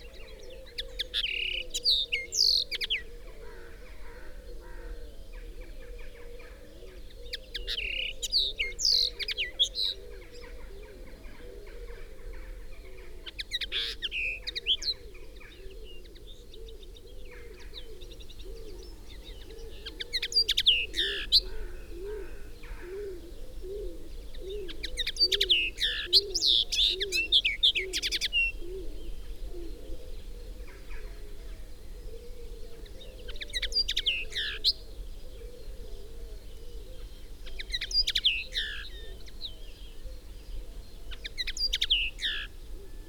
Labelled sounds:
Common Linnet (Linaria cannabina)
- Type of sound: song